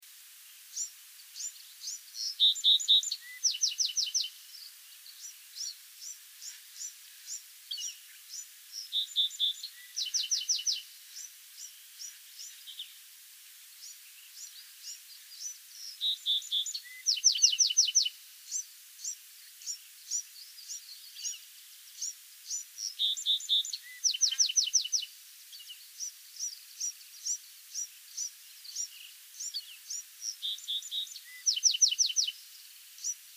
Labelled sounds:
Bewick's Wren (Thryomanes bewickii)
- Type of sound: song
- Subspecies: charienturus
- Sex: male
- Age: adult
- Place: Mike's Sky Rancho, Sierra San Pedro Martir, Baja California, Mexico
- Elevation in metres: 1200
- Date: 2021-05-18 15:49
- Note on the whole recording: not seen; changes song type toward the end; many introductory notes to the wren songs that were hard for me to hear in the field, making the songs nearly continuous; from an isolated pinyon pine on a chaparral slope